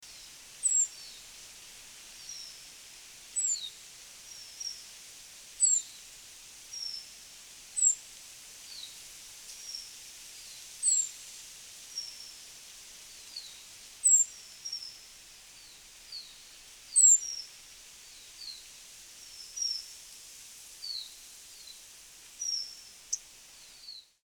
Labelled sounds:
Southern Hyliota (Hyliota australis)
- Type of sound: call
- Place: Samala Camp, Manu Gate North Luangwa NP, Northern Province, Zambia
- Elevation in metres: 1200
- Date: 2021-07-16